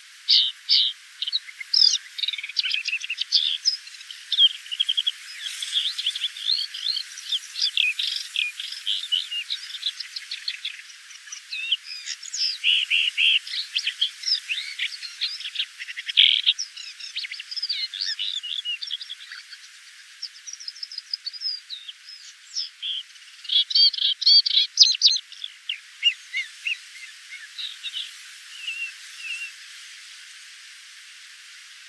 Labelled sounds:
Paddyfield Warbler (Acrocephalus agricola)
- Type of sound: song